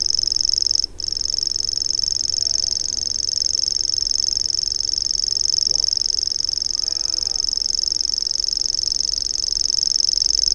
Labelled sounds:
Common Grasshopper Warbler (Locustella naevia)
- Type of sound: song